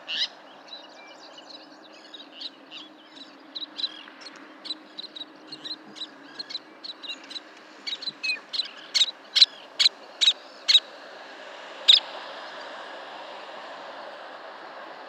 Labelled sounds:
Least Tern (Sternula antillarum)